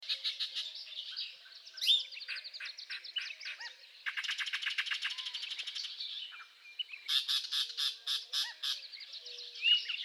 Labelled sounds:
Yellow-breasted Chat (Icteria virens)
- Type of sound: dawn song
- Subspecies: auricollis
- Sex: male
- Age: adult
- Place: Leslie Canyon National Wildlife Refuge, Cochise County, Arizona, United States
- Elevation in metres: 1400
- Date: 2022-06-11 04:46
- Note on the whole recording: not seen; primary bird number is no 4 recorded this morning in tight cluster, No 3 fairly loud in this recording; audible wingbeats several times from one or both; this is fourth of four recorded here on this morning